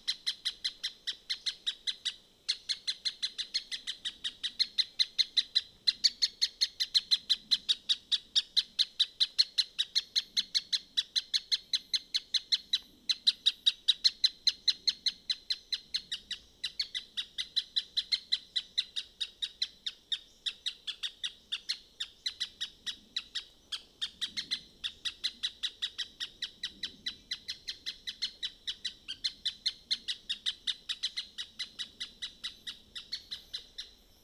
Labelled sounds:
Striated Softtail (Thripophaga macroura)
- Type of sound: call